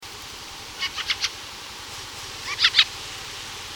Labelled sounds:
Fieldfare (Turdus pilaris)
- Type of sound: flight call
- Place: Kallerö, Östhammar, Uppland, Sweden
- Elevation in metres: 10
- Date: 2014-10-11 15:00